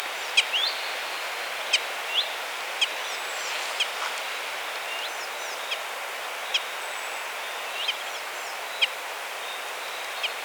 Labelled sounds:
Red Crossbill (Loxia curvirostra)
- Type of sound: call
- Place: Freudenstadt (near Baiersbronn), Karlsruhe, Baden-Württemberg, Germany
- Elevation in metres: 1000
- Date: 2020-07-13 06:30
- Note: Two perched birds calling